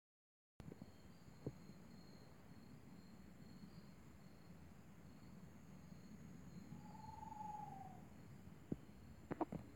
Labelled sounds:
Choco Screech Owl (Megascops centralis)
- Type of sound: call
- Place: El Paujil ProAves reserve, Colombia
- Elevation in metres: 240
- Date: 2018-05-23 20:00